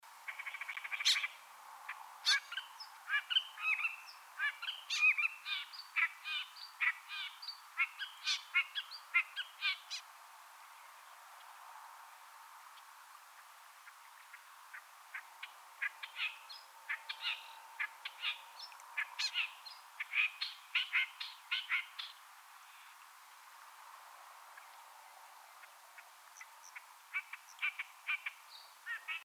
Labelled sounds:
Clamorous Reed Warbler (Acrocephalus stentoreus)
- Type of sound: song
- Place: King Abdullah University Of Science And Technology, Jiddah, Makkah Province, Saudi Arabia
- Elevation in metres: 0
- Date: 2021-12-16 07:04